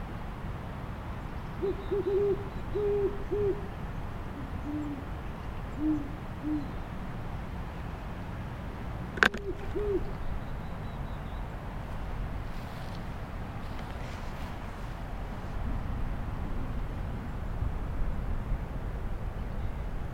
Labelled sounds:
Great Horned Owl (Bubo virginianus)
- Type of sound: song